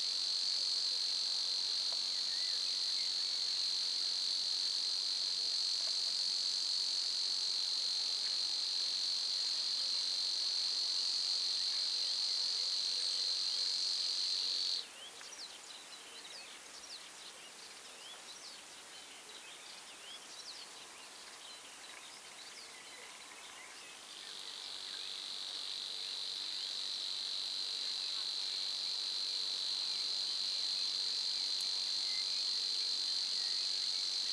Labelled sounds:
Savi's Warbler (Locustella luscinioides)